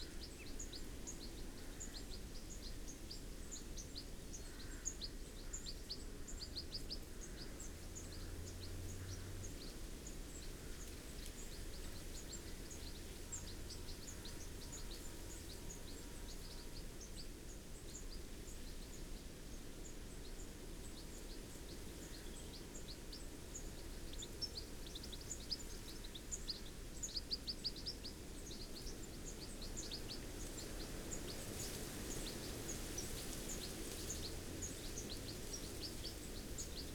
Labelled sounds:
European Goldfinch (Carduelis carduelis)
- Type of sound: call, flight call
- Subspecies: carduelis
- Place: Ryedale District, (near Helperthorpe), North Yorkshire, England, United Kingdom
- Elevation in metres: 80
- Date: 2019-08-16 07:41